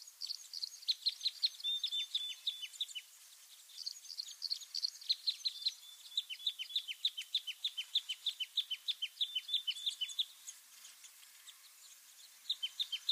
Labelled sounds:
Red Crossbill (Loxia curvirostra)